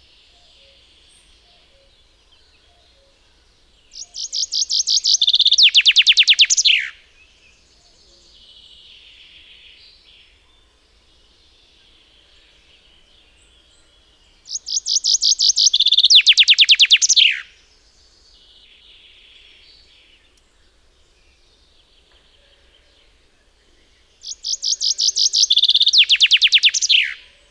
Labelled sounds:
Common Chaffinch (Fringilla coelebs)
- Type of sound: song